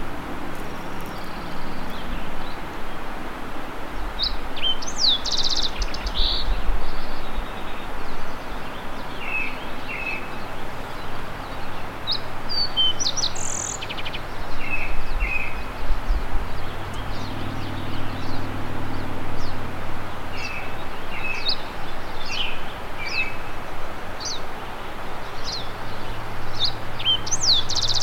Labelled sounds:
Green-tailed Towhee (Pipilo chlorurus)
- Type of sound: song